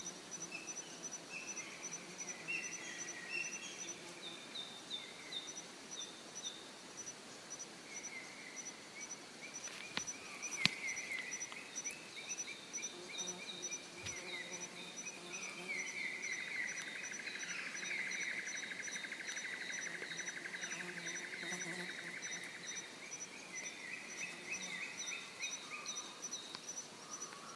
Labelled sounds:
Pacific Baza (Aviceda subcristata)
- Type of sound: begging call, call
- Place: Bellawongarah, NSW, Australia
- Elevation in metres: 420
- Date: 2014-01-07 09:30
- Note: Possible adult call at 0:01, then rising, piping, juvenile calls at 0:08 and 0:23